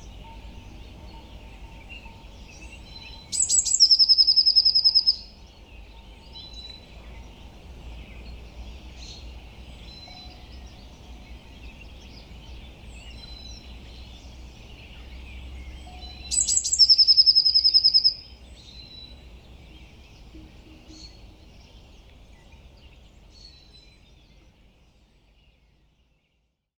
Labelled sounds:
Eurasian Blue Tit (Cyanistes caeruleus)
- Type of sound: song